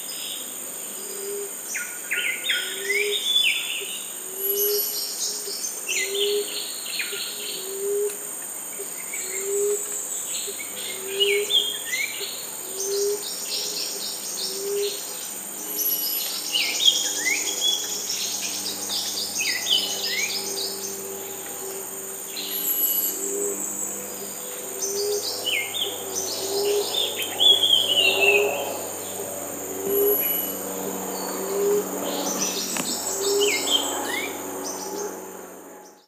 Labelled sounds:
Common Emerald Dove (Chalcophaps indica)
- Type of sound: call